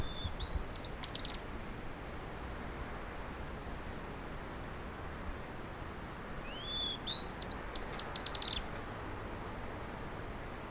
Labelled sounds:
Rusty-fronted Canastero (Asthenes ottonis)
- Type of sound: song
- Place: Lucre District (near Lucre), Quispicanchi Province, Cusco, Peru
- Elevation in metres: 3100
- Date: 2013-09-18 11:00